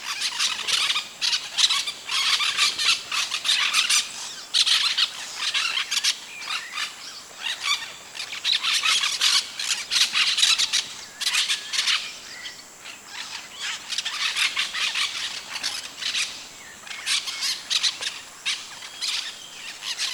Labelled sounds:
Brown-throated Parakeet (Eupsittula pertinax)
- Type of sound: song